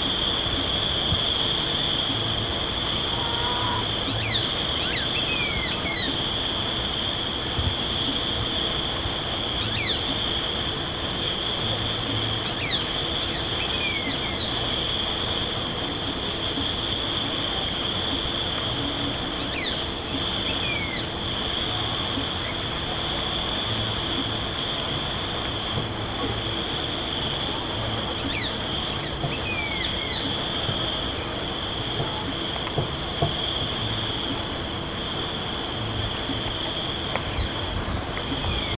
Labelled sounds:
Maranon Spinetail (Synallaxis maranonica)
- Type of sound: call